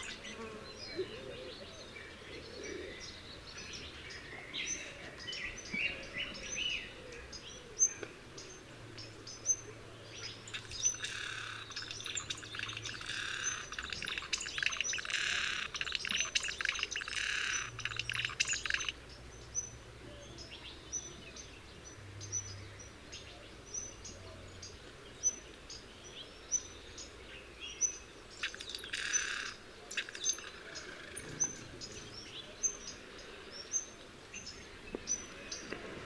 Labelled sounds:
Blue-throated Mountaingem (Lampornis clemenciae)
- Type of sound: song